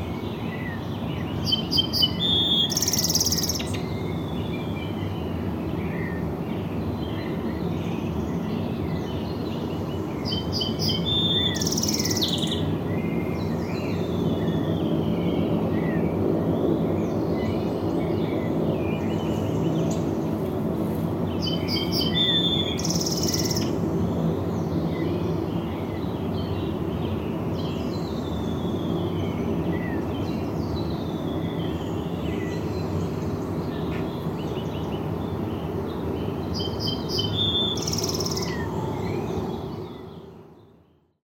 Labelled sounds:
Song Sparrow (Melospiza melodia)
- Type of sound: song